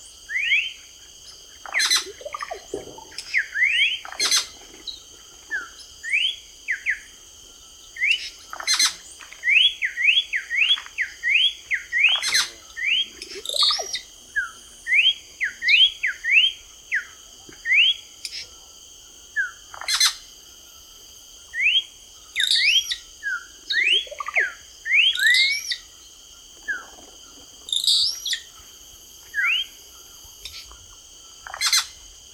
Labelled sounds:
Orange-backed Troupial (Icterus croconotus)
- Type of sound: song